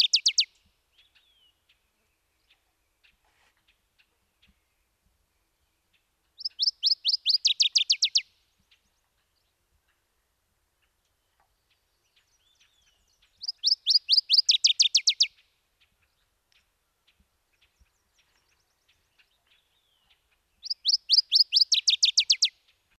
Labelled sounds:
Northern Waterthrush (Parkesia noveboracensis)
- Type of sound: song